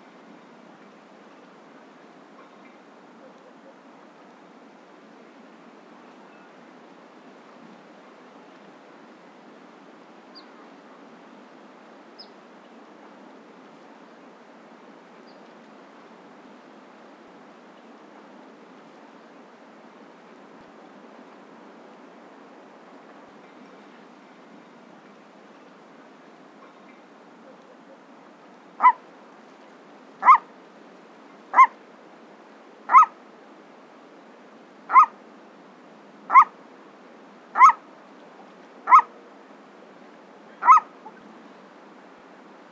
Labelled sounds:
Western Gull (Larus occidentalis)
- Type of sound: call
- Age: adult
- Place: Morro Bay State Park Campground (near Morro Bay), San Luis Obispo County, California, United States
- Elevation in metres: 0
- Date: 2021-04-11 17:35
- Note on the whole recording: Two adult gulls in parking lot begging for food. A slow series of calls starts at 2:00.0 . (iXY Röde cardioid stereo mic, iphone 5s, Röde Rec app)